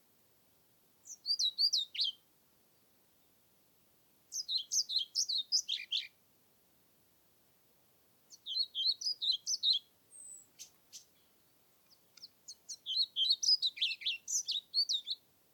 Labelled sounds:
European Pied Flycatcher (Ficedula hypoleuca)
- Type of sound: song